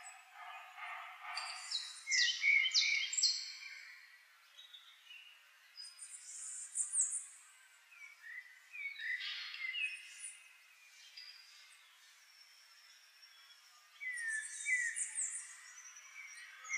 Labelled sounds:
Pale-breasted Thrush (Turdus leucomelas)